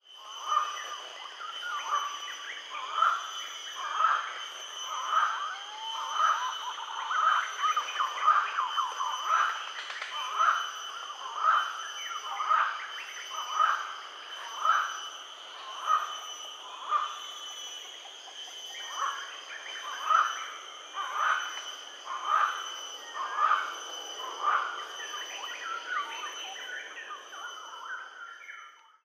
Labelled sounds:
Grey-headed Fish Eagle (Haliaeetus ichthyaetus)
- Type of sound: call
- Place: Ketam Quarry, Singapore
- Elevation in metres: 10
- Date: 2021-01-27 09:00